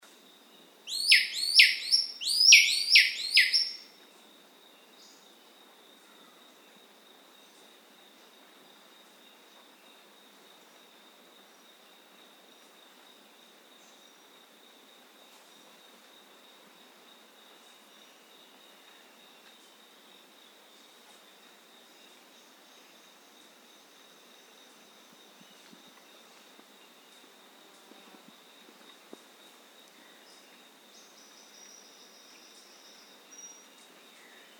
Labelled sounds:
Cinnamon-vented Piha (Lipaugus lanioides)
- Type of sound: song
- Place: Balbina forest, Bandeira, MG, Brazil
- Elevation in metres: 800
- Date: 2007-09-23 09:56